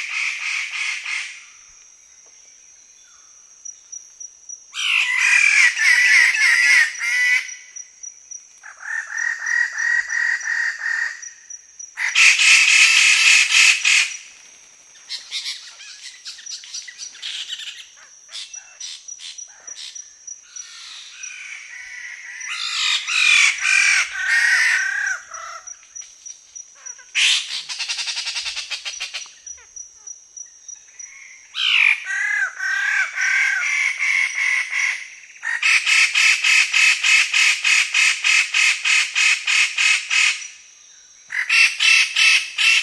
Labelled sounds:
Standardwing (Semioptera wallacii)